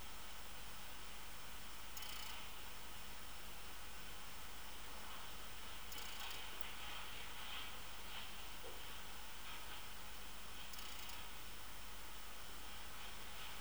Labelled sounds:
Arnobia ocellata
- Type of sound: calling song
- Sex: male
- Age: adult
- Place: Prachuap Khiri Khan, 45 km W. Hua Hin, Thailand
- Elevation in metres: 350
- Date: 1994-10-14
- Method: studio recording
- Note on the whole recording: Filename: stoc9407_125.wav; light: position-detection lamp; tape no.: KG2/1994; oder anderes Tier; Datum und Temperatur geschaetzt; Mikroentfernung 10 cm; am Anfang Weibchen-Antworten auf Tonband-Attrappe